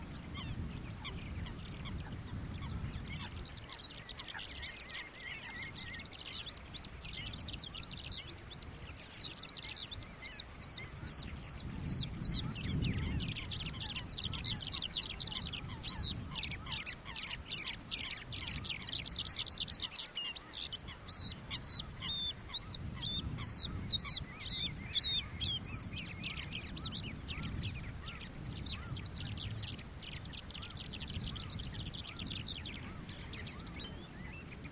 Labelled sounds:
Asian Short-toed Lark (Alaudala cheleensis)
- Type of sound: song